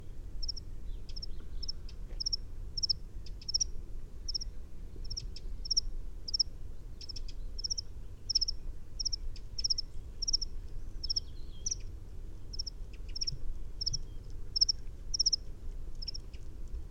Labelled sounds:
Meadow Pipit (Anthus pratensis)
- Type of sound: alarm call
- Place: Derrynafinnia, County Cork, Ireland
- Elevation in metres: 0
- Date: 2021-05-29 13:00